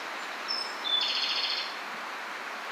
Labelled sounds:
Japanese Robin (Larvivora akahige)
- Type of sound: song
- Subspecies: tanensis
- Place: Tairo-Ike, Miyakejima Island, Tokyo Prefecture, Japan
- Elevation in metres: 70
- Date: 2018-04-08 05:38